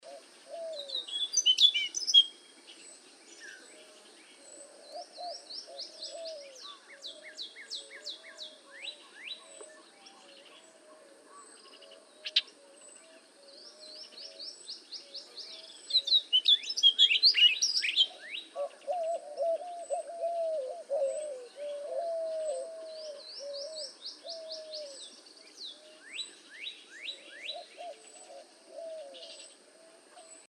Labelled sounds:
Orchard Oriole (Icterus spurius)
- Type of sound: song
- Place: Las Cabras, Álamos, Sonora, Mexico
- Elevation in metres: 300
- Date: 2018-07-21 06:46